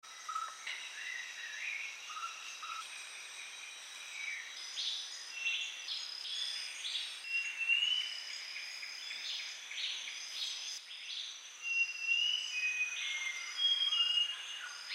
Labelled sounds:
Moustached Babbler (Malacopteron magnirostre)
- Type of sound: call, song
- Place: Weg am Sungai Tahan, nach N, Taman Negara, Jerantut District (near Kuala Tahan), Pahang, Malaysia
- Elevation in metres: 90
- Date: 2005-02-24 07:10
- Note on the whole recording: calls very lively, song with mostly seven notes, decreasing with a vocal leap inbetween